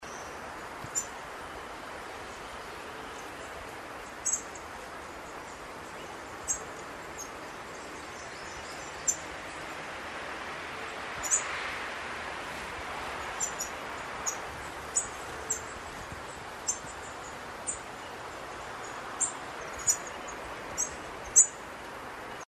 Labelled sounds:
Blue-capped Tanager (Sporathraupis cyanocephala)
- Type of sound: call
- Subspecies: cyanocephala
- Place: Parque Universitario (PUEAR), Universidad Nacional de Loja, Loja, Ecuador
- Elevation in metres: 2300
- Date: 2012-08-04 09:30